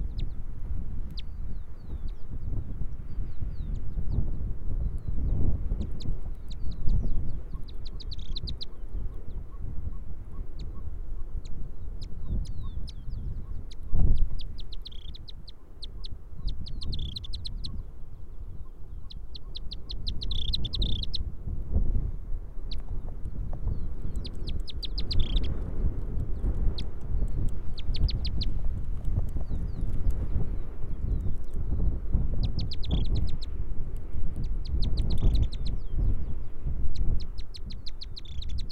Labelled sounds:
Buff-winged Cinclodes (Cinclodes fuscus)
- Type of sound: song